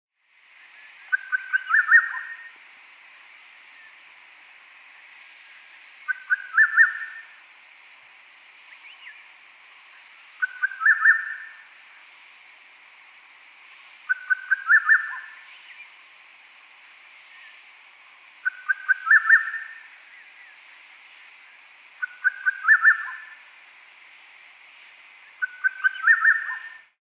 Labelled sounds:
Greater Racket-tailed Drongo (Dicrurus paradiseus)
- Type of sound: song
- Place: Base of new road to Fraser's Hill. The Gap, Pahang, Malaysia
- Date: 2014-05-28 09:45